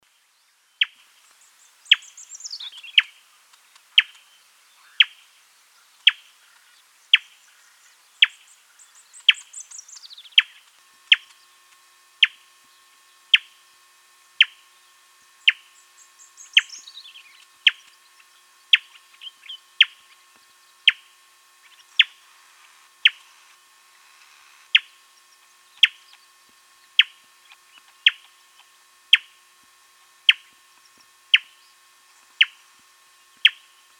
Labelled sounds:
Grey Wren-Warbler (Calamonastes simplex)
- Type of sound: song
- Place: Samburu National Reserve, Samburu County, Kenya
- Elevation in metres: 950
- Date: 2018-11-18 08:21